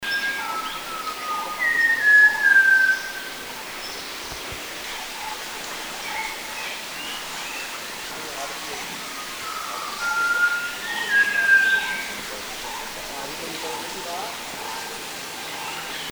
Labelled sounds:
Malabar Whistling Thrush (Myophonus horsfieldii)
- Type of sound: song
- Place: Melghat Tiger Reserve, Maharashtra, India
- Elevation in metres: 650
- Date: 2015-01-24 08:29